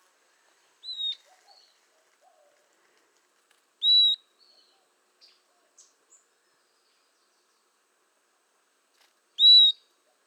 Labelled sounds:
Northern Beardless Tyrannulet (Camptostoma imberbe)
- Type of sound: call
- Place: San Bernardino National Wildlife Refuge, Cochise County, Arizona, United States
- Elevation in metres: 1100
- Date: 2023-04-17 08:16